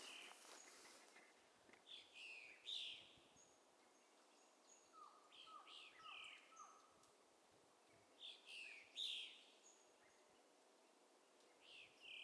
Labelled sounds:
Hooded Grosbeak (Hesperiphona abeillei)
- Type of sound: dawn song, song
- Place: Curimeo, Morelia, Michoacán, Mexico
- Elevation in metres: 2500
- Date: 2024-04-06 06:49